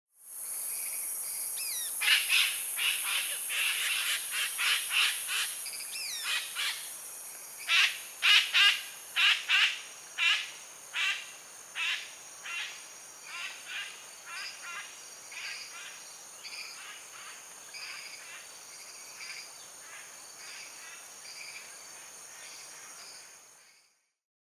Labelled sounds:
Solomons Cockatoo (Cacatua ducorpsii)
- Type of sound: call
- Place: Near Tohei, Kunua District, Autonomous Region of Bougainville, Papua New Guinea
- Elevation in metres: 250
- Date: 2019-10-17 16:00
- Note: Two birds, flight calls